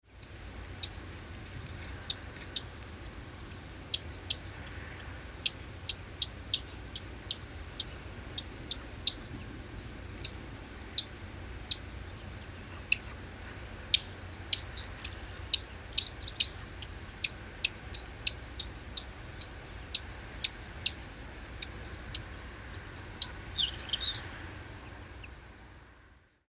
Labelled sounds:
Dusky Warbler (Phylloscopus fuscatus)
- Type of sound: alarm call
- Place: Reservatet, Grenen, Skagen, Frederikshavn Municipality, North Denmark Region, Denmark
- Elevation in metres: 0
- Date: 2021-11-16 11:30
- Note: A rare visitor to Denmark. Found, seen and recorded by Anders Odd Wulff Nielsen the day before on the same spot. Windy conditions and coastal noise